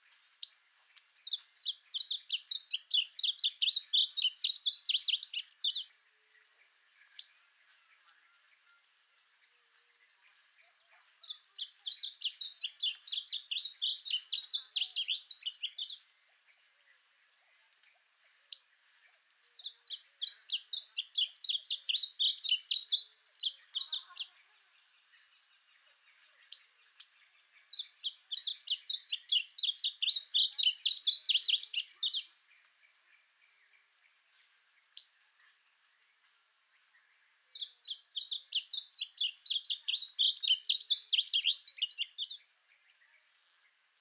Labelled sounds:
Varied Bunting (Passerina versicolor)